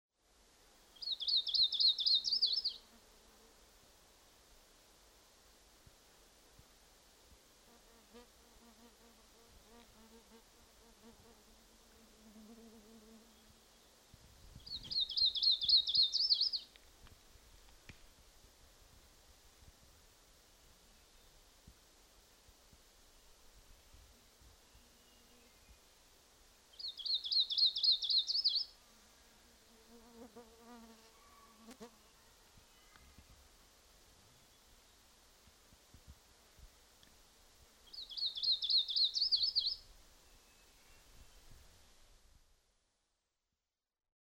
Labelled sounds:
Audubon's Warbler (Setophaga auduboni)
- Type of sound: song
- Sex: male
- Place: Hospital Flat, Pinaleño Mtns, Graham County, Arizona, United States
- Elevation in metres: 2800
- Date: 2016-06-19 14:07
- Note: Singing from upper strata of tall douglas-firs in conifer forest